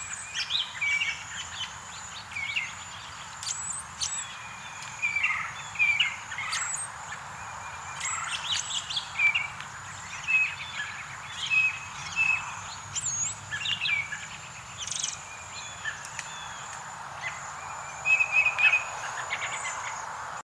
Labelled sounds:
Tufted Titmouse (Baeolophus bicolor)